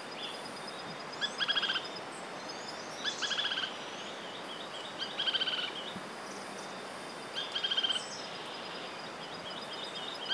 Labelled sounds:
Dark-breasted Spinetail (Synallaxis albigularis)
- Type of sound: song